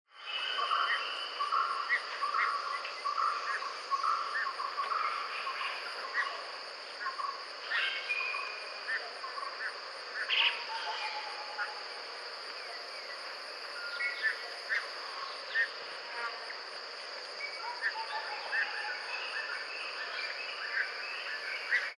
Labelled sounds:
Wayanad Laughingthrush (Pterorhinus delesserti)
- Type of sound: call
- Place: Periyar Tiger Reserve trail, Idukki County, Kerala, India
- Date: 2017-04-13 16:30
- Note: Soft contact calls